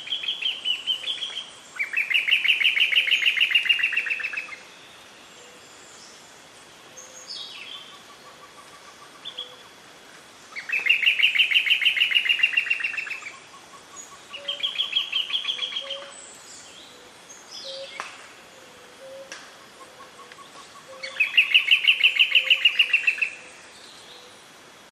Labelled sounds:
Dusky Antbird (Cercomacroides tyrannina)
- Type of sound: song